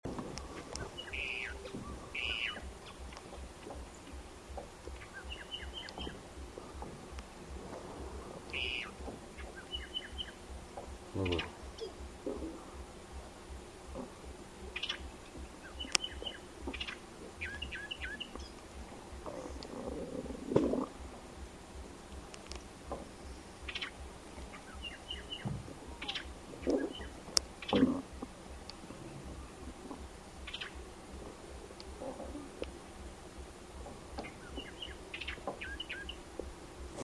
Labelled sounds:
Madagascar Swamp Warbler (Acrocephalus newtoni)
- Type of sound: song
- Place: Lake Kinkony, Mitsinjo, Mahajanga, Madagascar
- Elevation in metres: 10
- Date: 2015-12-16 07:00
- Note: Responded well to squeaking